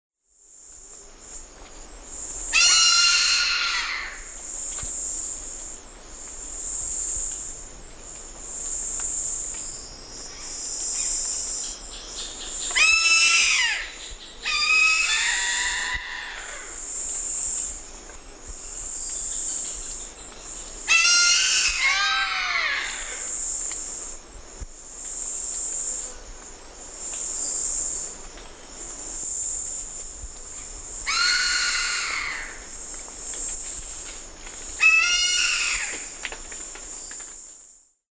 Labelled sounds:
Black Caracara (Daptrius ater)
- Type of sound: call
- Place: Sucumbíos: 'Sacha Lodge', n bank Río Napo, Ecuador
- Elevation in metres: 220
- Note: Moore et al. 2013: Bird Sounds of Ecuador DVD 2 perched birds